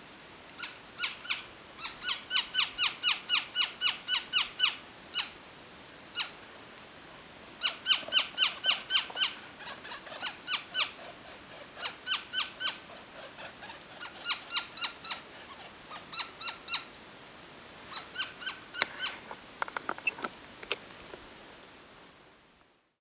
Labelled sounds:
Gila Woodpecker (Melanerpes uropygialis)
- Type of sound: call